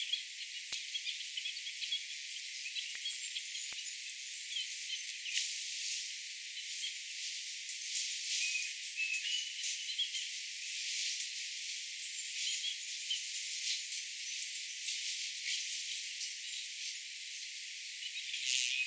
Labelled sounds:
Chestnut-breasted Chlorophonia (Chlorophonia pyrrhophrys)
- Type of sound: song
- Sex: male
- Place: Cajamarca, Tolima, Colombia
- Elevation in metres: 3400
- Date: 2013-03-23 12:00
- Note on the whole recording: Ref: OHM388